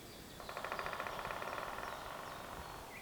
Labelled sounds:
Eurasian Three-toed Woodpecker (Picoides tridactylus)
- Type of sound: drumming
- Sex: female
- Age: adult
- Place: Gmina Rajcza (near Rycerka Górna), Żywiec County, Silesian Voivodeship, Poland
- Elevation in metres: 1000
- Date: 2020-04-08 09:30